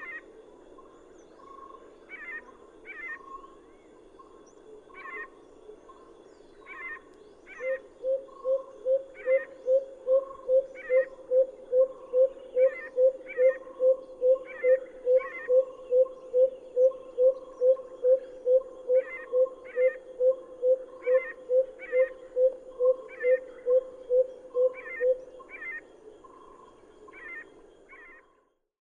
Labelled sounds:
Hairy-breasted Barbet (Tricholaema hirsuta)
- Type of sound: song